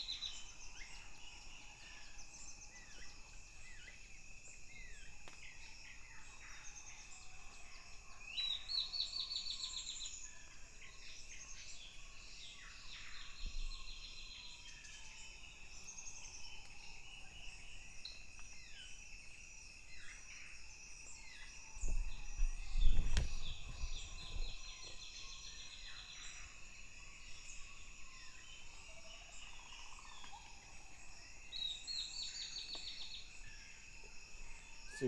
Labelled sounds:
Dot-winged Antwren (Microrhopias quixensis)
- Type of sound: song